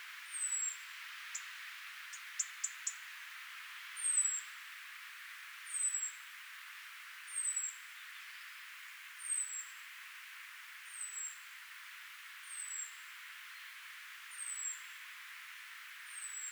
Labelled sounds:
European Robin (Erithacus rubecula)